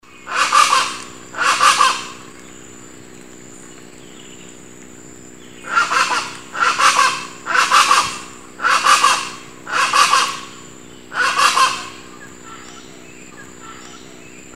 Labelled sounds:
Plain Chachalaca (Ortalis vetula)
- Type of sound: call
- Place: Paquera, Puntarenas, Costa Rica
- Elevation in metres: 50
- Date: 2016-06-15 14:00